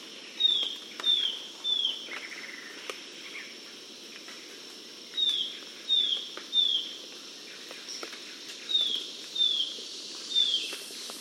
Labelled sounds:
Alagoas Antwren (Myrmotherula snowi)
- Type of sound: song
- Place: Murici Serra de Ouro, Alagoas, Brazil
- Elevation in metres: 480
- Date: 2017-03-10 07:00